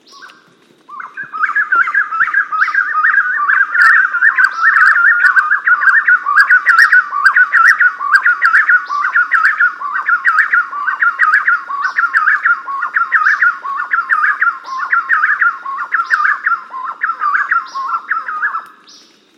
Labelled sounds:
Chestnut Wood Quail (Odontophorus hyperythrus)
- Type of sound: song
- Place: Otun Quimbaya, Colombia
- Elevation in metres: 2000
- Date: 2017-01-14 07:00